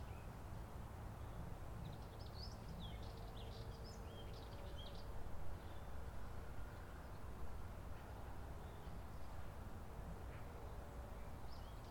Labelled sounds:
Sardinian Warbler (Curruca melanocephala)
- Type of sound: song